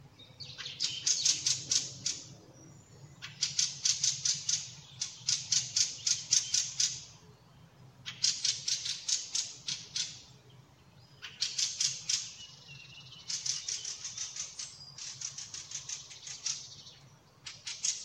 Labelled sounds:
Fieldfare (Turdus pilaris)
- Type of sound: alarm call, call
- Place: Ludwigsburg (near Schwieberdingen), Stuttgart, Baden-Württemberg, Germany
- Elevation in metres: 260
- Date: 2021-07-10 05:30